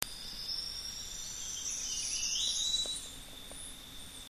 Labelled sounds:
Three-striped Warbler (Basileuterus tristriatus)
- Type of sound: song
- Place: La Luchata, above Galan, Serrania de los Yariguies, Santander, Colombia
- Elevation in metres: 2000